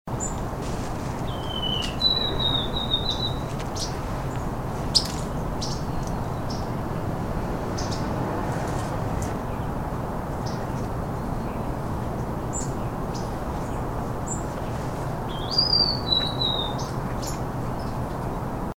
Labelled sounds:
White-throated Sparrow (Zonotrichia albicollis)
- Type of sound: subsong
- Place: Sacramento, Sacramento County, California, United States
- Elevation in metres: 10
- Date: 2014-12-28 16:27
- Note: subsong from a first year WT Sparrow that wintered at my house that year (and likely the same bird returned next winter)